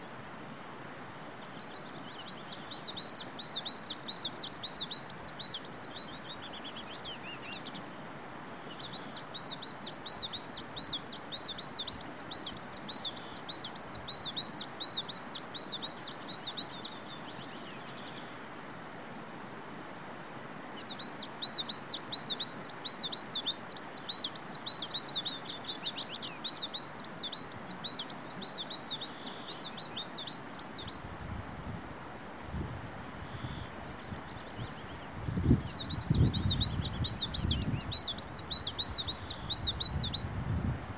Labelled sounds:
Common Chiffchaff (Phylloscopus collybita)
- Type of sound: song
- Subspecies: tristis
- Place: Priuralsky District, Yamalo-Nenets Autonomous Okrug, Polar Ural, Russian Federation
- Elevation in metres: 160
- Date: 2015-06-20 08:00